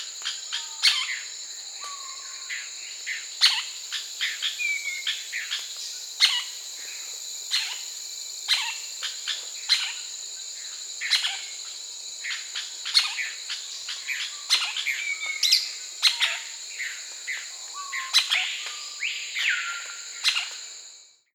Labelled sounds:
Olive-backed Foliage-gleaner (Automolus infuscatus)
- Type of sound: call
- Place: Reserva Natural Palmarí, Rio Javarí, AM, Brazil
- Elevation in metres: 80
- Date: 2018-09-06 09:00